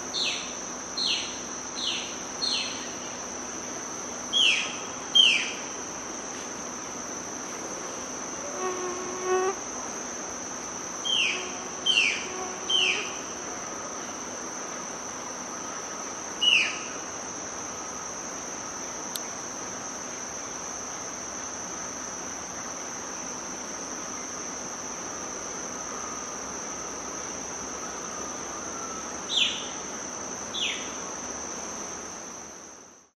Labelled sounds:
Violaceous Jay (Cyanocorax violaceus)
- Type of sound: alarm call